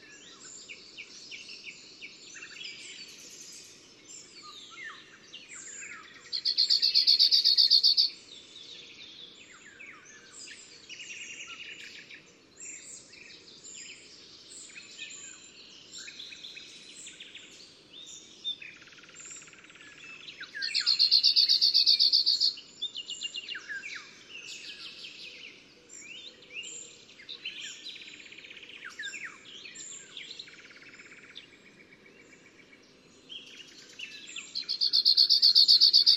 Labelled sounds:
Cirl Bunting (Emberiza cirlus)
- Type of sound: song